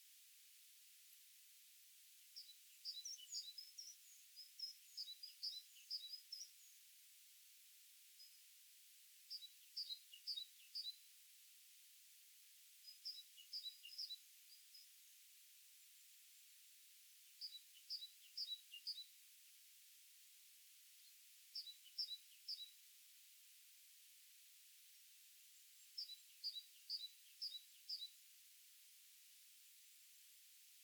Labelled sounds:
Great Tit (Parus major)
- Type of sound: song
- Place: Vénissieux, Rhône, Auvergne-Rhône-Alpes, France
- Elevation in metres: 190
- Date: 2019-01-08 13:30
- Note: Recording edited with soft noise reduction and high-pass filter at 2500Hz to cut the noisy road)